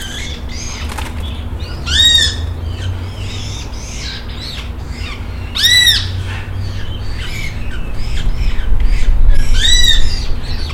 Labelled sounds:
Great Kiskadee (Pitangus sulphuratus)
- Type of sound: call